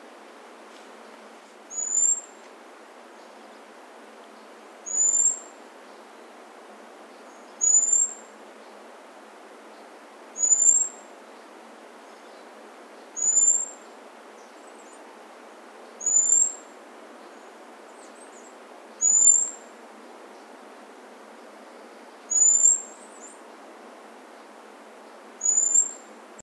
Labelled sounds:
Wrenthrush (Zeledonia coronata)
- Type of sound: call